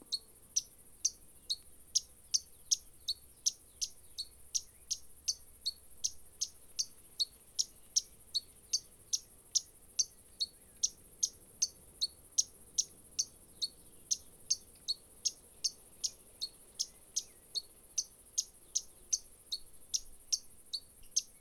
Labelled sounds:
White-vented Violetear (Colibri serrirostris)
- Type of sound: song